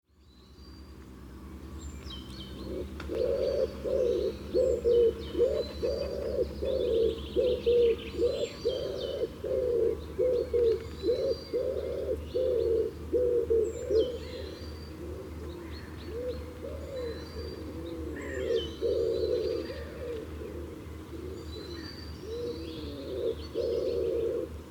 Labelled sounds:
Common Wood Pigeon (Columba palumbus)
- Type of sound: song
- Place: Rihtniemi, Pyhäranta, Southwestern Finland, Finland
- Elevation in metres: 0
- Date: 2007-07-03 06:00